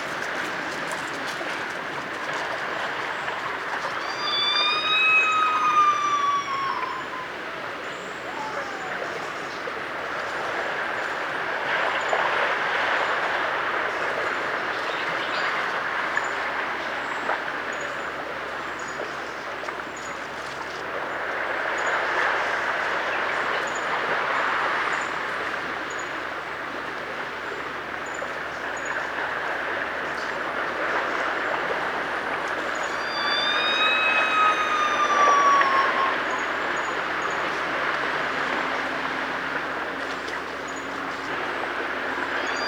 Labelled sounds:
Philippine Megapode (Megapodius cumingii)
- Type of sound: song